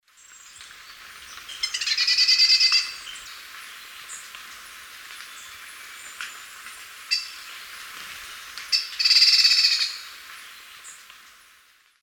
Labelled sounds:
Grass-green Tanager (Chlorornis riefferii)
- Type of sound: song
- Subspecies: riefferii
- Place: Pichincha: Tandayapa ridge 3 km SSW Tandayapa, Ecuador
- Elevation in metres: 2150